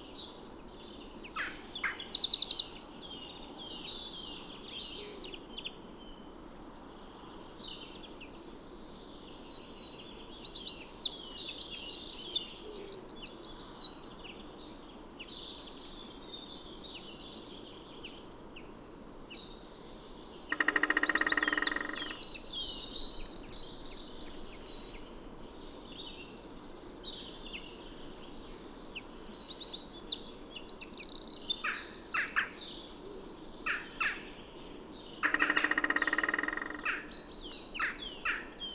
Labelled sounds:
White-backed Woodpecker (Dendrocopos leucotos)
- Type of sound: drumming